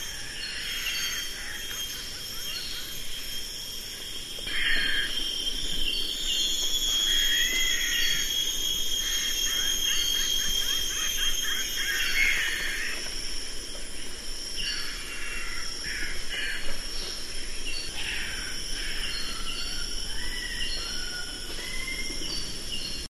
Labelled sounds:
Bornean Bristlehead (Pityriasis gymnocephala)
- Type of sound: call